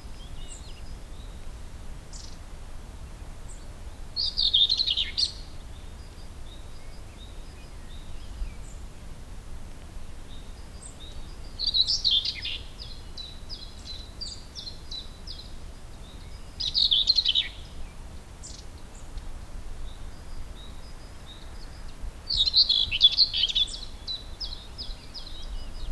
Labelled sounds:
Common Whitethroat (Curruca communis)
- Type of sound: song